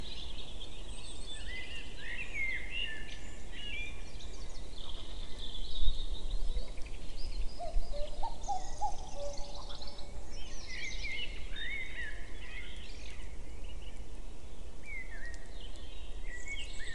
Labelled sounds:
Common Cuckoo (Cuculus canorus)
- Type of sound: song
- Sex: male
- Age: adult
- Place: Bishops Wood, near Chipnall, Shropshire/Staffordshire, England, United Kingdom
- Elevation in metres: 140
- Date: 2021-05-12 21:00